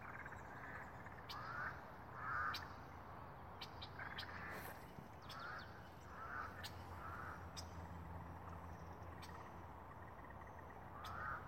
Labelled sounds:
Holub's Golden Weaver (Ploceus xanthops)
- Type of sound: call